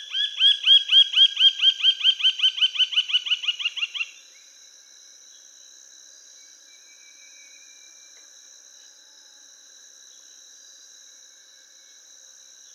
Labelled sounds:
Bay Woodpecker (Blythipicus pyrrhotis)
- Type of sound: song